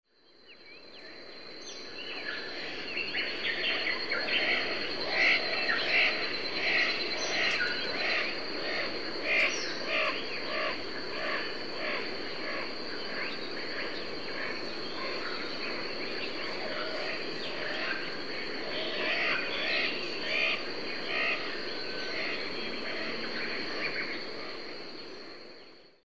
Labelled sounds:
Masked Shining Parrot (Prosopeia personata)
- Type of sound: call
- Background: Kikau (Foulehaio procerior)
- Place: Abaca, Waterfall Track, Koroyanitu Heritage Park, Viti Levu, Fiji
- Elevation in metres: 600
- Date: 2012-06-05 07:10
- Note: Calls of distant birds flying through dense forest. Recording equipment: Telinga Pro 7 stereo dat mic, sound devices 702